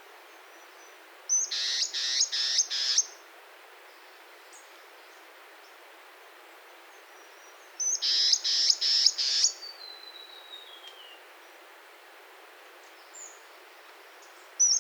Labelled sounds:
Rufous-tailed Antbird (Drymophila genei)
- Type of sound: song